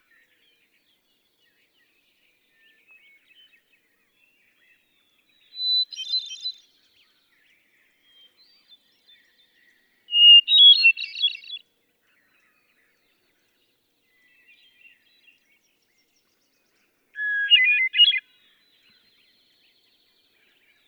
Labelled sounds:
Hermit Thrush (Catharus guttatus)
- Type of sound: song